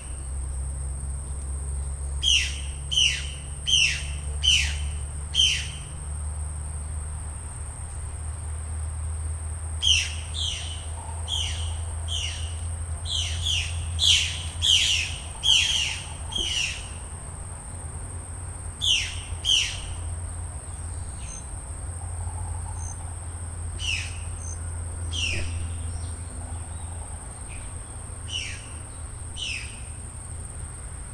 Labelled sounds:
Violaceous Jay (Cyanocorax violaceus)
- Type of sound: song